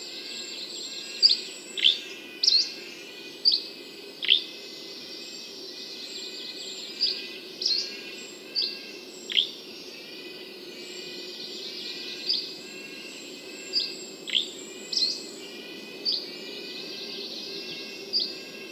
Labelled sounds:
American Dusky Flycatcher (Empidonax oberholseri)
- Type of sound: song